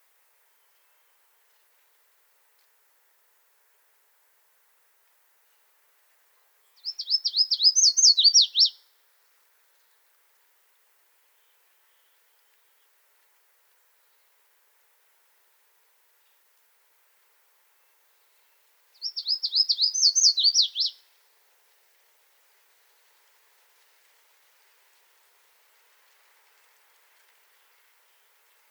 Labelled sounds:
Red-faced Warbler (Cardellina rubrifrons)
- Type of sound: song